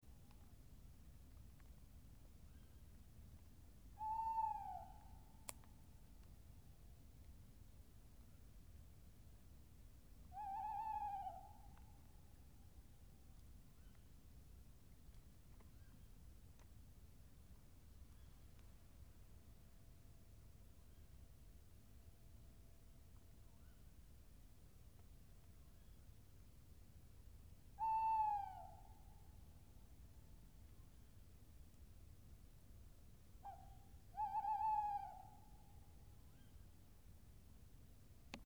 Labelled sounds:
Tawny Owl (Strix aluco)
- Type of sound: song, female calls in the background
- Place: Ploemel, France
- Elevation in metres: 30
- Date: 2023-04-06 00:30